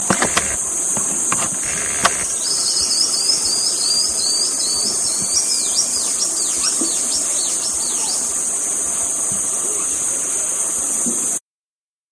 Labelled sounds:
Dusky-backed Jacamar (Brachygalba salmoni)
- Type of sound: song
- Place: Paya Town, Darien National Park, Panama
- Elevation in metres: 100
- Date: 2012-12-27 16:30
- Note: This recording has not been modified. I saw the bird close to the indian village of Paya which has second growth. It was perched on a dead tree, middle level